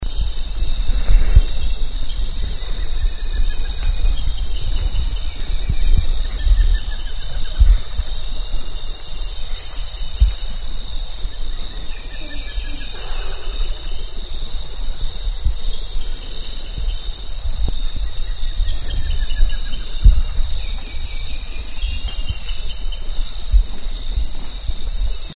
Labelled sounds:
Plain Antvireo (Dysithamnus mentalis)
- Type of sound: song
- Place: Laguna de Pedro Palo, Cundinamarca, Colombia
- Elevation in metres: 2000
- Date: 2009-08-16 08:00